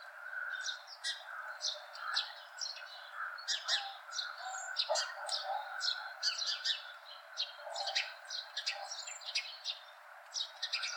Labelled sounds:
Eurasian Tree Sparrow (Passer montanus)
- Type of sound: song